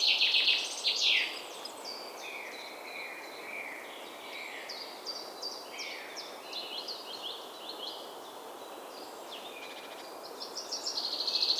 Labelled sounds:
Common Chaffinch (Fringilla coelebs)